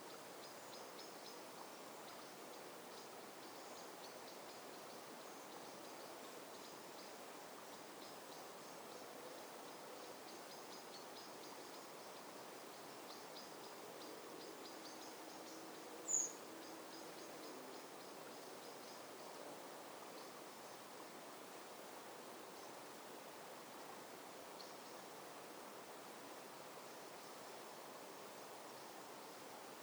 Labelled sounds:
Common Blackbird (Turdus merula)